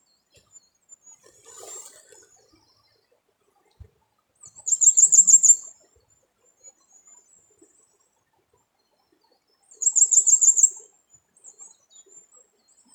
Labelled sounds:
Grey Wagtail (Motacilla cinerea)
- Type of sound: song